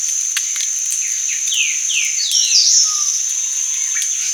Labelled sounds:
Streaked Saltator (Saltator striatipectus)
- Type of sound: song
- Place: Radisson Summit Hotel, Panamá, Panama
- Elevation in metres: 110
- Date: 2018-03-25 07:40
- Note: Recording filtered and amplified 4x